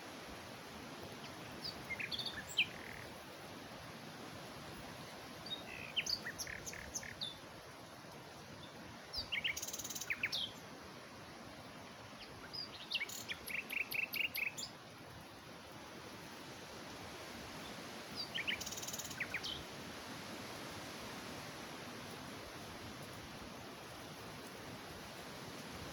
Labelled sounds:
Common Nightingale (Luscinia megarhynchos)
- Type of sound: song